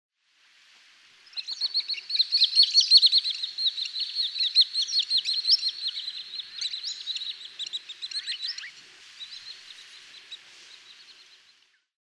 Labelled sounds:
Wood Sandpiper (Tringa glareola)
- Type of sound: call
- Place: Bilen Lodge area, Ethiopia
- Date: 2015-12-06 15:00